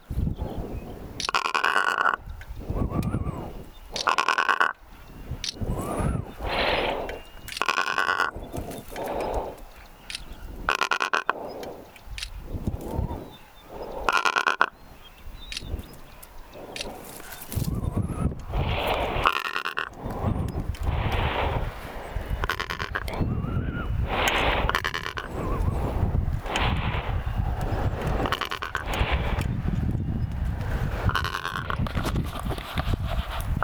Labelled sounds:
Secretarybird (Sagittarius serpentarius)